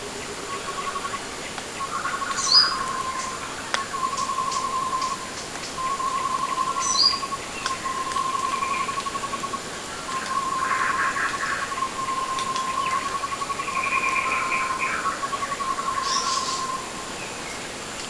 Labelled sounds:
Yellow-rumped Tinkerbird (Pogoniulus bilineatus)
- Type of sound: song
- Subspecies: fischeri
- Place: Unguja Ukuu (western part of Jozani NP_rarely visited_includes birds from just outside the forest), Tanzania
- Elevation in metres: 35
- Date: 2021-01-23 07:18